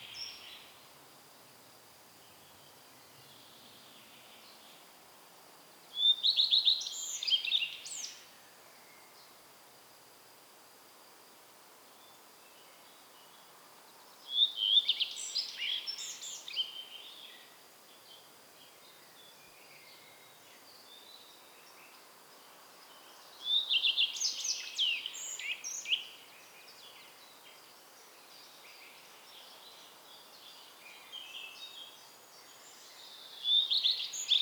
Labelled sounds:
Common Redstart (Phoenicurus phoenicurus)
- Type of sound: song